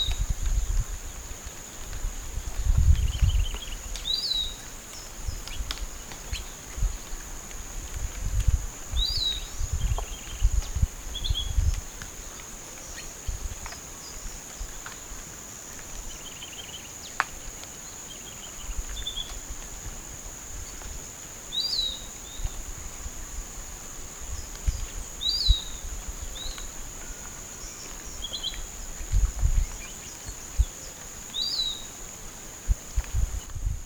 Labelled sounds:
Piratic Flycatcher (Legatus leucophaius)
- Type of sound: song